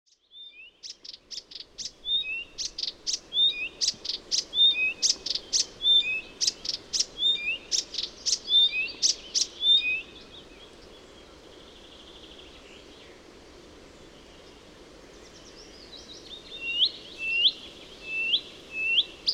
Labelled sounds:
Blyth's Reed Warbler (Acrocephalus dumetorum)
- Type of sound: song
- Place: Tierp Municipality, Uppsala län, Sweden
- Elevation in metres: 10
- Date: 2018-06-01 08:00